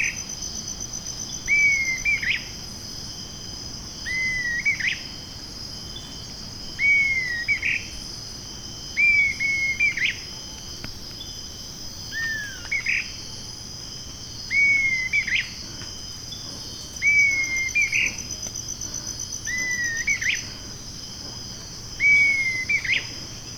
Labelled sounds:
Dusky-tailed Flatbill (Ramphotrigon fuscicauda)
- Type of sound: dawn song